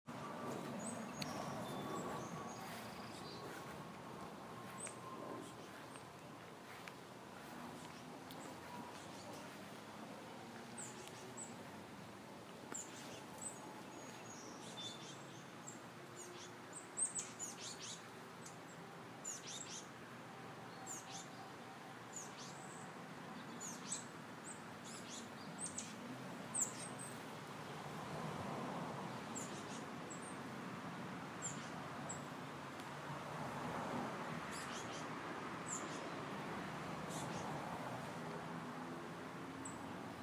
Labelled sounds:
Tufted Titmouse (Baeolophus bicolor)
- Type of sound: call
- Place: Yorktown (near Yorktown Heights), Westchester County, New York, United States
- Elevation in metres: 130
- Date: 2014-07-10 12:30
- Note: Family party, adults still tending to young. Cedar Waxwing flyover at 23 seconds and gives a single call